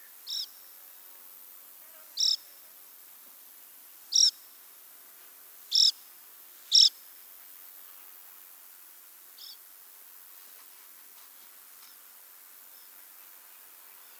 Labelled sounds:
Sand Martin (Riparia riparia)